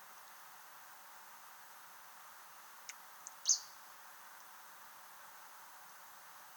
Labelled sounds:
Cetti's Warbler (Cettia cetti)
- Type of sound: call
- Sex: male
- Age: adult
- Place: Coddstown, Wexford, County Wexford, Ireland
- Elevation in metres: 0
- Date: 2024-03-16 04:30